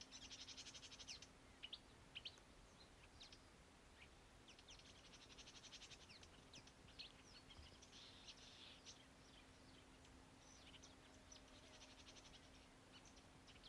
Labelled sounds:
Marsh Warbler (Acrocephalus palustris)
- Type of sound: song